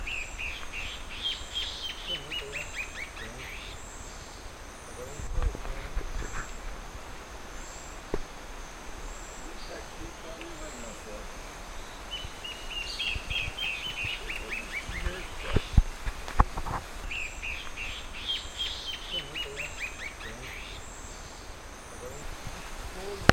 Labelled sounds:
Peruvian Warbling Antbird (Hypocnemis peruviana)
- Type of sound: call, song
- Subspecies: peruviana
- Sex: female, male
- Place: Manaus, Amazonas, Brazil
- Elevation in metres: 130
- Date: 2014-03-04 11:00
- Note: In Brazil, we consider it as specie: Hypocnemis peruviana - Peruvian Warbling-Antbird